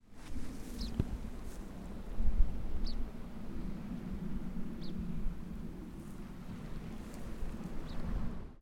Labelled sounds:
Richard's Pipit (Anthus richardi)
- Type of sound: flight call
- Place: Isle of Rum, Scotland, United Kingdom
- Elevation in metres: 10
- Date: 2023-11-04 12:25